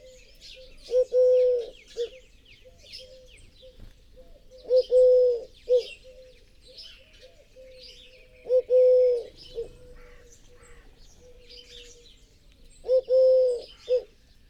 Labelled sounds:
Eurasian Collared Dove (Streptopelia decaocto)
- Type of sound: call